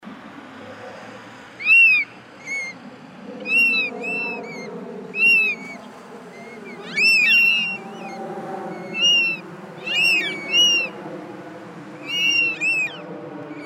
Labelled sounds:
American Oystercatcher (Haematopus palliatus)
- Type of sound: call
- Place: Long Beach, Long Island, New York, United States
- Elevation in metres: 0
- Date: 2014-08-09 07:30
- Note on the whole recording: habitat: shore line, city beach under airport landing route behaviour: 5 birds resting on a beach